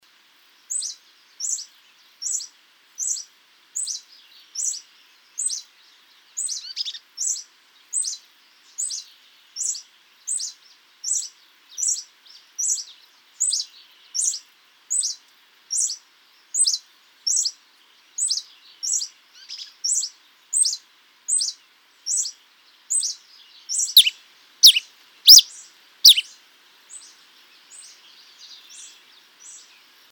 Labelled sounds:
Broad-tipped Hermit (Anopetia gounellei)
- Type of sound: song
- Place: Palmeiras, Chapada Diamantina, Bahia., Brazil
- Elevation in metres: 800
- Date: 2004-03-28 05:40
- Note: Rio Preto. Bushy caatinga